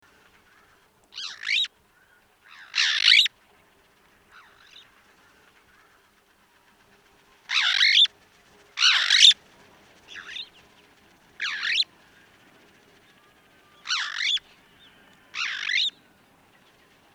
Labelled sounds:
White-crowned Starling (Lamprotornis albicapillus)
- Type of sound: call
- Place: Soda Plain, Ethiopia
- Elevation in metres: 1500
- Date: 2015-01-06 07:50
- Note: natural vocalizations; a few calls from one of three birds flying by over mostly open, well-grazed plains